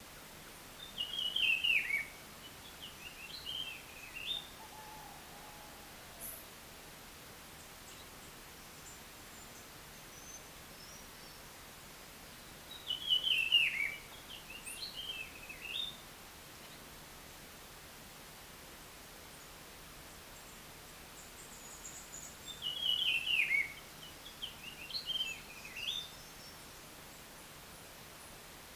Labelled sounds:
Black-billed Peppershrike (Cyclarhis nigrirostris)
- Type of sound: song
- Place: San Pedro de los Milagros, Antioquia, Colombia
- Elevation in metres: 2576
- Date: 2021-04-15 07:08